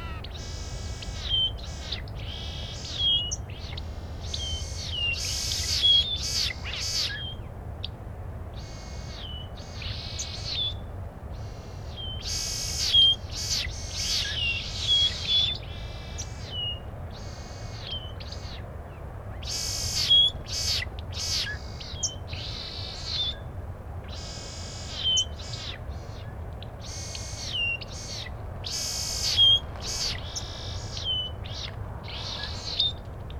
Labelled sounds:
Mourning Sierra Finch (Rhopospina fruticeti)
- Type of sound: song